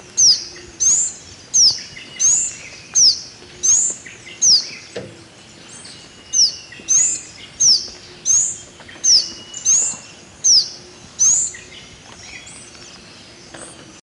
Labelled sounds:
Black-capped Hemispingus (Kleinothraupis atropileus)
- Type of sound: dawn song